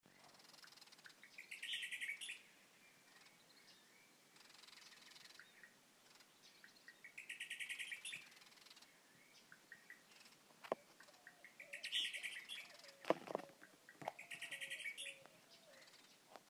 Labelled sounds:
Buff-collared Nightjar (Antrostomus ridgwayi)
- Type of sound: song
- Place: California Gulch, Arizona, United States
- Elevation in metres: 1100
- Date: 2017-05-26 04:30